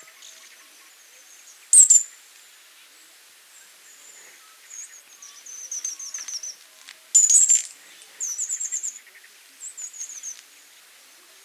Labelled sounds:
Green-backed Firecrown (Sephanoides sephaniodes)
- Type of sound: call